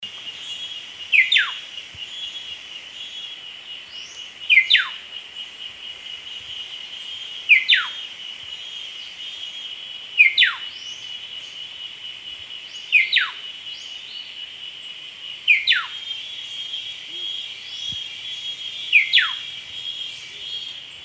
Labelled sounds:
Rosy Thrush-tanager (Rhodinocichla rosea)
- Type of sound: song
- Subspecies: beebei
- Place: Minca, Santa Marta Mountains, Magdalena, Colombia
- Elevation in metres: 750
- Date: 2014-04-22 11:30